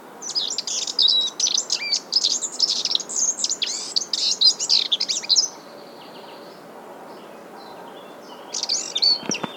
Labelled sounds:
Moltoni's Warbler (Curruca subalpina)
- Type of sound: song
- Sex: male
- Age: adult
- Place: Genoa, Metropolitan City of Genoa, Liguria, Italy
- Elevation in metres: 200
- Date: 2023-06-03 06:47